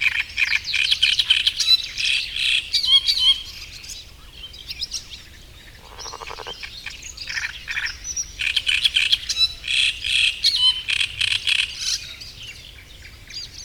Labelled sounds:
Marsh Frog (Pelophylax ridibundus)
- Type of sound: advertisement call